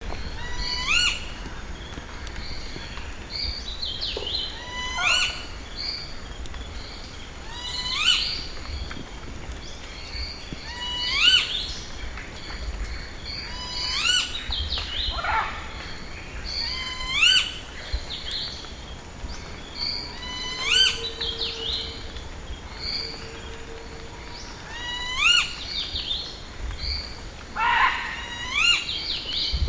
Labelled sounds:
Brigida's Woodcreeper (Hylexetastes brigidai)
- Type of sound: call
- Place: Novo Repartimento, Pará, Brazil
- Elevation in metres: 150
- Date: 2018-01-20 07:00